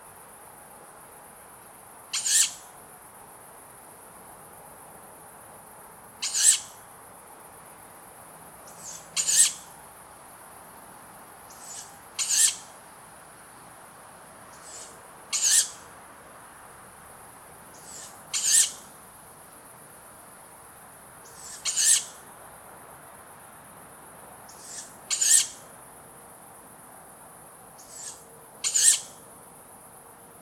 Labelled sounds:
Tawny Owl (Strix aluco)
- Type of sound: begging call
- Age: juvenile
- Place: Rhein-Erft-Kreis (near Köln), Köln, Nordrhein-Westfalen, Germany
- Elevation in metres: 50
- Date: 2020-06-29 23:00
- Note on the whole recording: - two young owls - zoom H4N + Rode NTG2